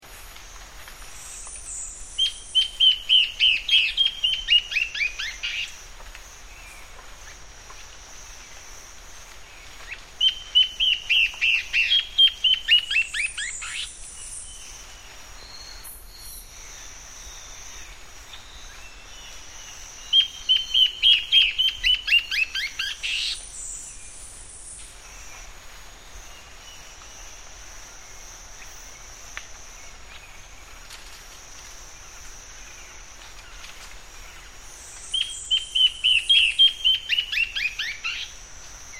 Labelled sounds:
Peruvian Warbling Antbird (Hypocnemis peruviana)
- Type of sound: song
- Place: Km 6 on road to Warnes, Riberalta, Beni, Bolivia
- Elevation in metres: 135
- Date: 1994-03-30 7:45
- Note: Probably after playback